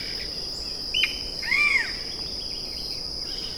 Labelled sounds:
Squirrel Cuckoo (Piaya cayana)
- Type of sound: song
- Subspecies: macroura
- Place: Parque Nacional Iguazú: Ruta 101, Argentina
- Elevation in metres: 220
- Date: 2022-12-09 06:31
- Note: Vocalización espontanea. Spontaneous singing